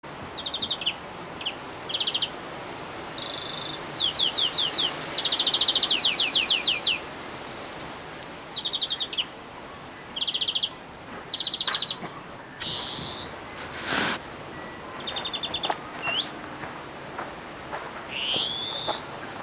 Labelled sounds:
European Greenfinch (Chloris chloris)
- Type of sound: song
- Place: Viktoriya, gorod Cheboksary, Chuvashia, Russian Federation
- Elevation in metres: 120
- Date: 2016-06-13 17:00